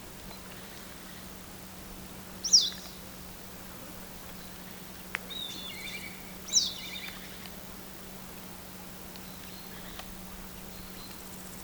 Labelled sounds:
White Wagtail (Motacilla alba)
- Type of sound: call